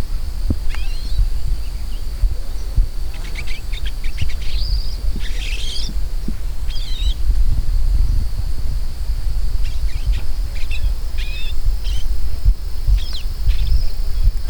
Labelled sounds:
Pine Siskin (Spinus pinus)
- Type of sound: flight call